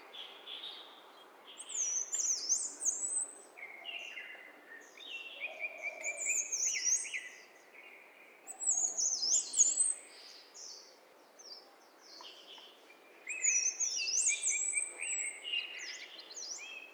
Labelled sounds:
Yellow-browed Warbler (Phylloscopus inornatus)